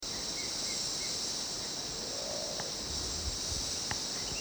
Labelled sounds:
Pacific Imperial Pigeon (Ducula pacifica)
- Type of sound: song
- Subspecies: pacifica
- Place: Lavungu, Rennell Island, Solomon Islands
- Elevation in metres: 80